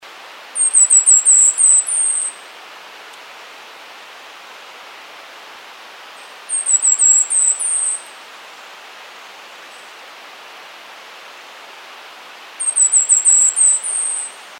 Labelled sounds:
Orange-billed Sparrow (Arremon aurantiirostris)
- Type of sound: song
- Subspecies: spectabilis
- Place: Parque Nacional Podocarpus, sector Rio Bombuscaro, Zamora-Chinchipe, Ecuador
- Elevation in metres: 1020
- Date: 2003-01-27 07:30